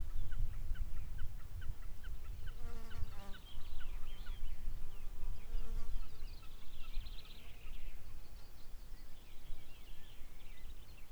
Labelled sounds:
Common Snipe (Gallinago gallinago)
- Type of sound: song
- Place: Caldeira Seca, Lajes das Flores, Azores, Portugal
- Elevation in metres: 600
- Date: 2023-05-22 10:38